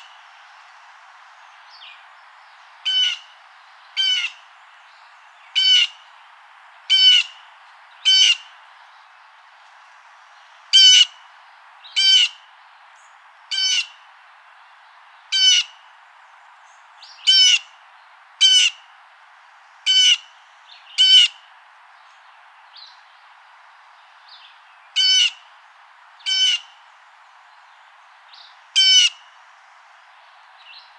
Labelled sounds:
Blue Jay (Cyanocitta cristata)
- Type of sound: call